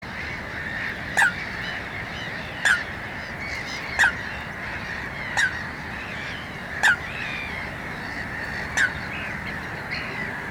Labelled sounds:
Eurasian Coot (Fulica atra)
- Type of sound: call
- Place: Alatyrsky District, Chuvashia, Russian Federation
- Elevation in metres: 80
- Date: 2016-04-10 05:00